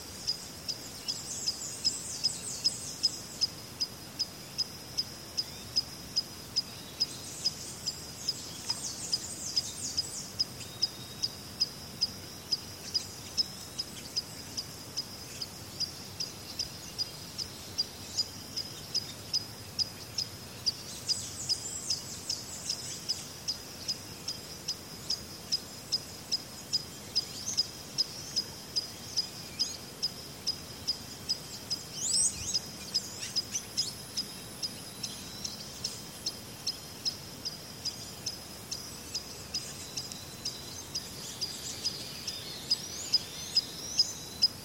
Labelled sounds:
Solitary Sandpiper (Tringa solitaria)
- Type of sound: call
- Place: Rio Branco, Parque Zoobotânico da Universidade Federal do Acre, Brazil
- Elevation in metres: 160
- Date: 2017-10-12 09:16